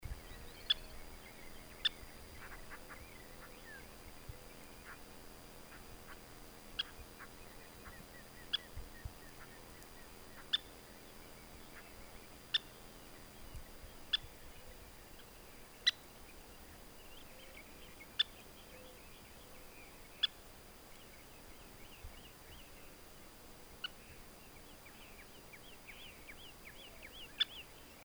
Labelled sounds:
Western Kingbird (Tyrannus verticalis)
- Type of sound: call
- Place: Willow Tank, San Simon Valley, Cochise County, Arizona, United States
- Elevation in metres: 1200
- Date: 2010-06-16 05:47
- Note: kip calls